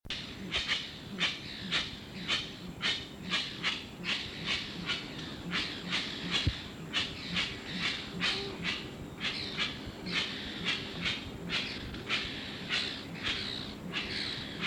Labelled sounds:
Grey-winged Trumpeter (Psophia crepitans)
- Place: Centro de Investigaciones Ecológicas La Macarena, Río Duda, Colombia
- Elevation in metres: 500
- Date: 1996-01-01